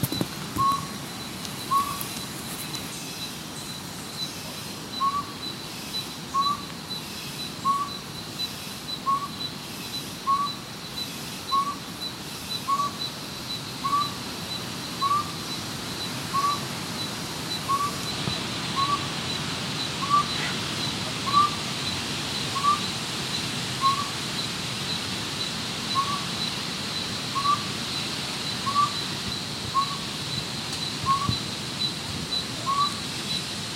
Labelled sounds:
Tody Motmot (Hylomanes momotula)
- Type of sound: song
- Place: Bijagua de Upala, Provincia de Alajuela, Costa Rica
- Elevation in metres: 500
- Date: 2019-03-11 07:00